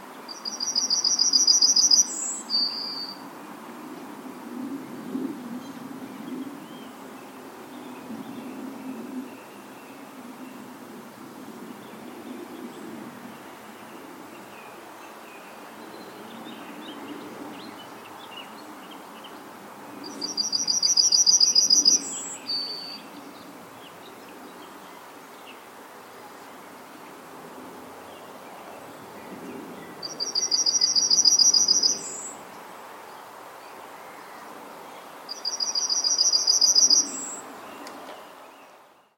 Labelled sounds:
Yellowhammer (Emberiza citrinella)
- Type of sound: song